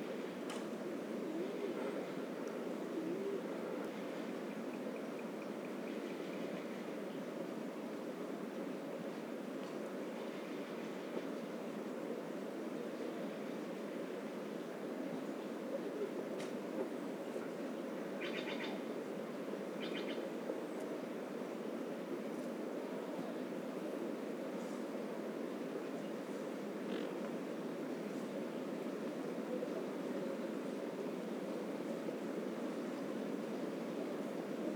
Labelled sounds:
Band-tailed Pigeon (Patagioenas fasciata)
- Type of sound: song